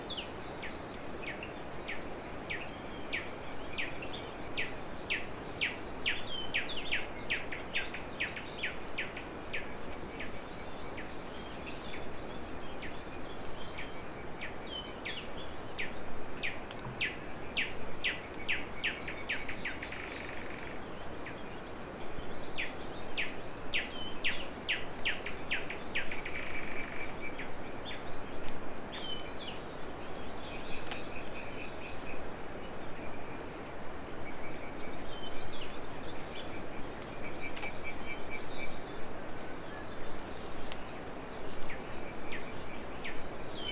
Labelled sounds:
Common Bush Tanager (Chlorospingus flavopectus)
- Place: Finca Fontibón, estribación del Morro la Perdedora, vereda Guadual, Coromoro, Santander, Colombia
- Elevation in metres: 2700
- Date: 2021-05-22 07:30